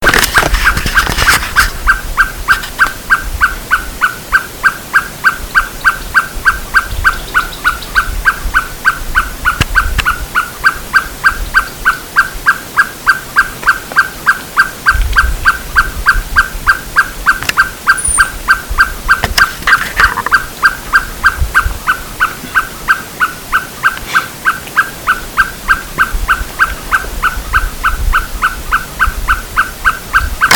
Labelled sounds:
Blackish Tapaculo (Scytalopus latrans)
- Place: Ventanas Jardín Antioquia, Colombia
- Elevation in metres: 2900
- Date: 2017-05-28 12:30